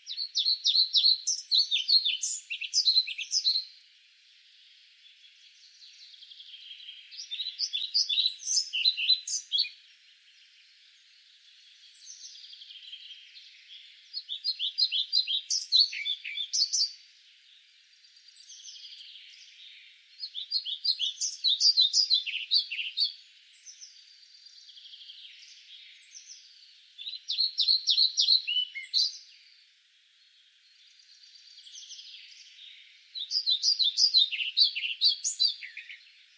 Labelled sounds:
European Pied Flycatcher (Ficedula hypoleuca)
- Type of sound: song